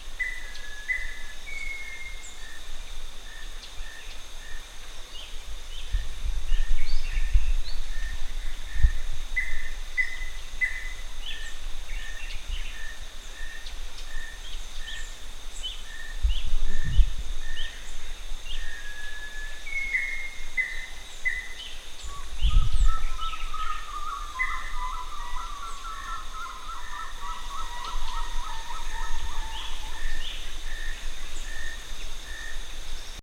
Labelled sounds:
Red-billed Dwarf Hornbill (Lophoceros camurus)
- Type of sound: call